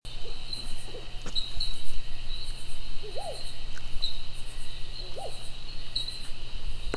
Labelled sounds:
Mottled Owl (Strix virgata)
- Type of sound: song
- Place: Río Macho, Cartago, Costa Rica
- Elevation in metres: 1500
- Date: 2009-07-06